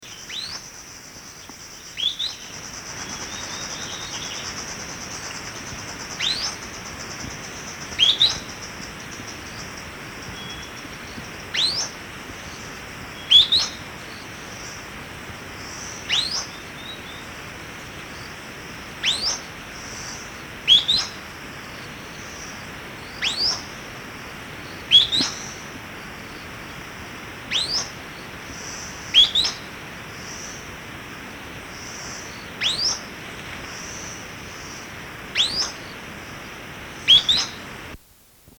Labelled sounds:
Ochre-cheeked Spinetail (Synallaxis scutata)
- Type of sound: call
- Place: Jujuy; Calilegua National Park, Argentina
- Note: Previously published on AVoCet as AV7986. Certainty: 100%. ID determined by: distinctive. GPS: xeno-canto. digitized from cassette